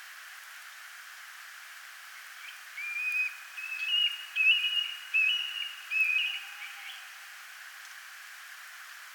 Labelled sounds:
Eurasian Stone-curlew (Burhinus oedicnemus)
- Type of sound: nocturnal flight call
- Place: Albussac, Corrèze, Nouvelle-Aquitaine, France
- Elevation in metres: 440
- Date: 2021-04-19 01:14